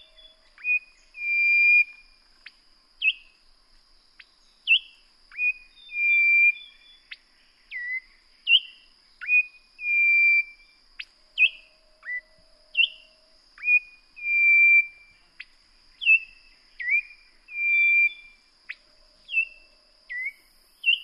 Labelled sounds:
Pale-breasted Illadopsis (Illadopsis rufipennis)